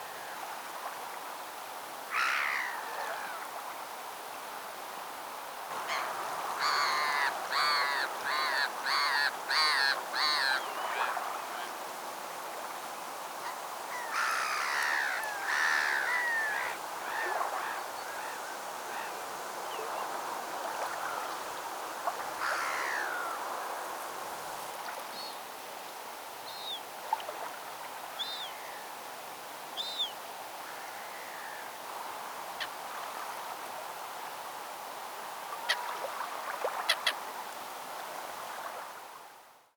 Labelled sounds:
Black-headed Gull (Chroicocephalus ridibundus)
- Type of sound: flight call